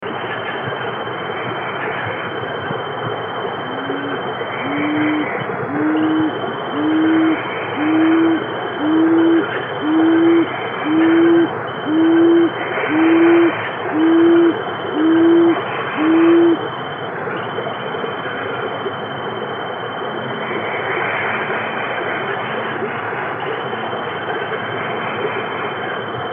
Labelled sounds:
Papuan Frogmouth (Podargus papuensis)
- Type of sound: song
- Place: Batanta, beach nr Selat Sagawin, Raja Ampat, West Papua, Indonesia
- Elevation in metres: 20
- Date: 2013-08-02 03:26